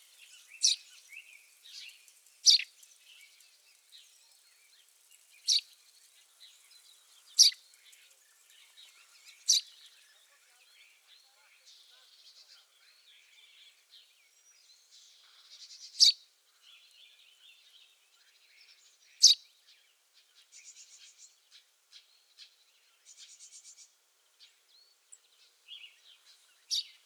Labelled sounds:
Eurasian Tree Sparrow (Passer montanus)
- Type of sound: call